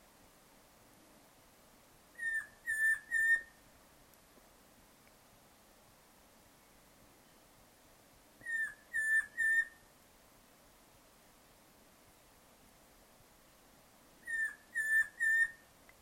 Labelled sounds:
Rufous-faced Antpitta (Grallaria erythrotis)
- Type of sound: song